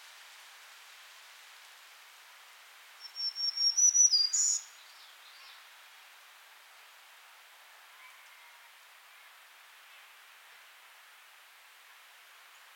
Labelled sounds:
Black-throated Green Warbler (Setophaga virens)
- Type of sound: song